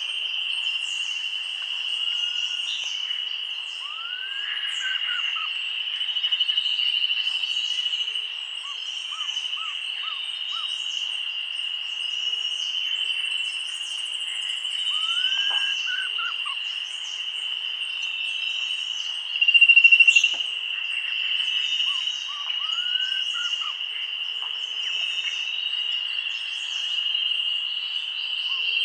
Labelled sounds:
Masked Trogon (Trogon personatus)
- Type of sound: call